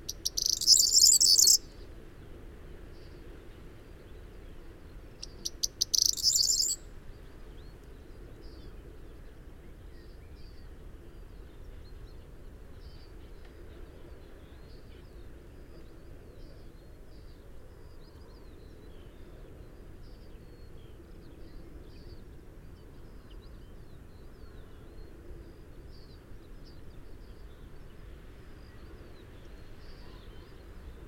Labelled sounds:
Corn Bunting (Emberiza calandra)
- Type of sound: song